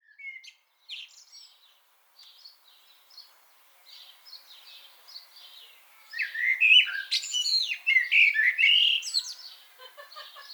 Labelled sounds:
Common Blackbird (Turdus merula)
- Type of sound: song
- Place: Great Britain (near Saint Mellons), Cardiff, Wales, United Kingdom
- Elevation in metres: 10
- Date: 2021-05-12 16:01